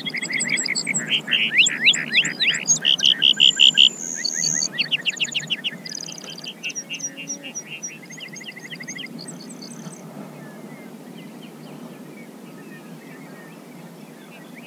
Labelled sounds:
Lark Bunting (Calamospiza melanocorys)
- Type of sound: song